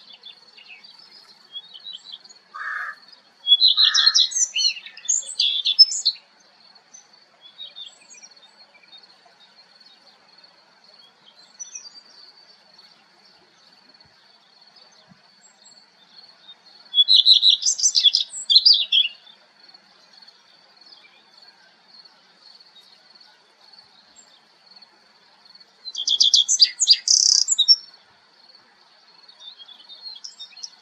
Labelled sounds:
Common Redstart (Phoenicurus phoenicurus)